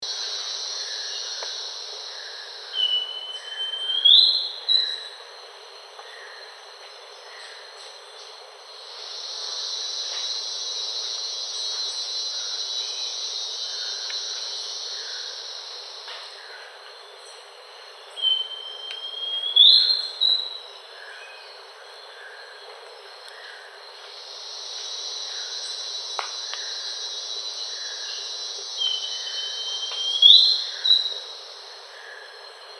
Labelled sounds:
Northern Schiffornis (Schiffornis veraepacis)
- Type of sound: song
- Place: Reserva Mangaloma, Pichincha, Ecuador
- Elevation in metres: 850
- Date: 2014-07-06 08:30